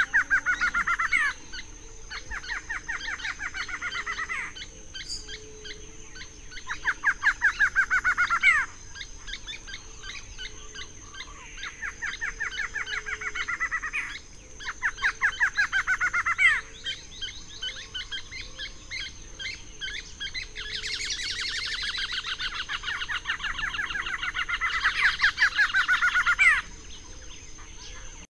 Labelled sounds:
Rusty-backed Spinetail (Cranioleuca vulpina)